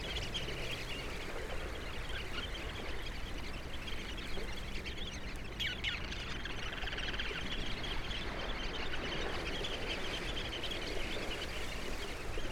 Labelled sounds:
Sanderling (Calidris alba)
- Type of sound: call